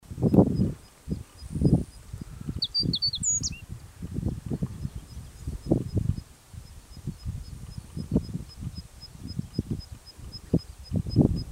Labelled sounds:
Japanese Reed Bunting (Emberiza yessoensis)
- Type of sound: song
- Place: Aso, Kumamoto Prefecture, Japan
- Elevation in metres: 800
- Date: 2013-07-19 16:30